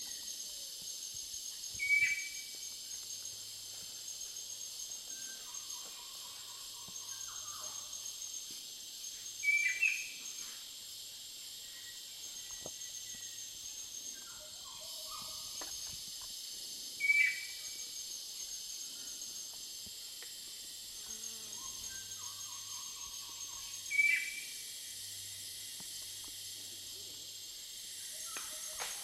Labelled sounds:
Hook-billed Kingfisher (Melidora macrorrhina)
- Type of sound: song
- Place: Km14 Boystown Road, Kiunga, Western Province, Papua New Guinea
- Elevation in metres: 30
- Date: 2014-09-24 09:00